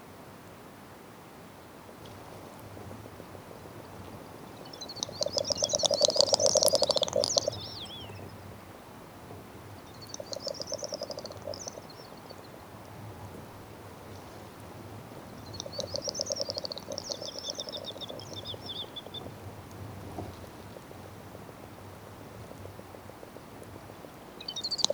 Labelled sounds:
Great Snipe (Gallinago media)
- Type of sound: song